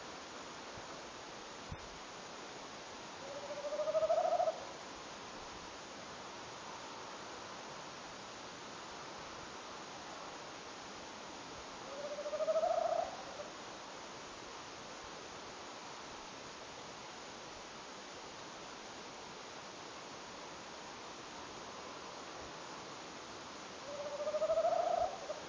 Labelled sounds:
Tawny Owl (Strix aluco)
- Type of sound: call